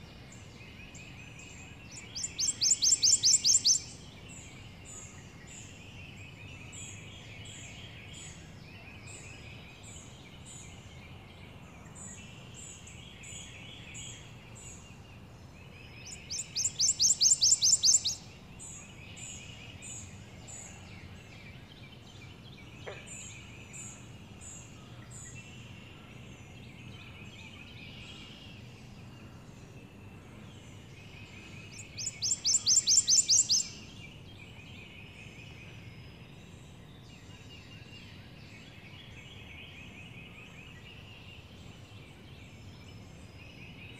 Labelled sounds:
Prothonotary Warbler (Protonotaria citrea)
- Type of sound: song
- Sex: male
- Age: adult
- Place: Wheeler National Wildlife Refuge, Morgan County, Alabama, United States
- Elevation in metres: 170
- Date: 2020-04-07 08:00
- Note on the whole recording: Recording unmodified. Singing bird located in hardwood tree near slough. Bird was about 30 feet from recordist